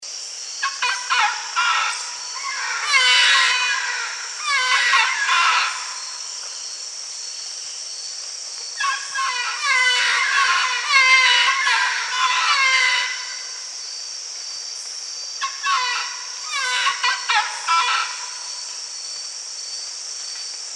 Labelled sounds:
Red-throated Caracara (Ibycter americanus)
- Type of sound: call
- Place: Km63 road off BR-174 north of Manaus, AM, Brazil
- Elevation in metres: 100
- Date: 2006-02-02 08:20
- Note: Raucous calls from two birds